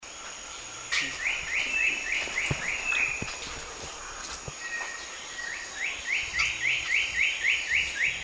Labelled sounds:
Cocoa Woodcreeper (Xiphorhynchus susurrans)
- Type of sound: song
- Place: Bosque del Rio Tigre Lodge, Osa Peninsula, Costa Rica
- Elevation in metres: 130
- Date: 2014-01-22 11:00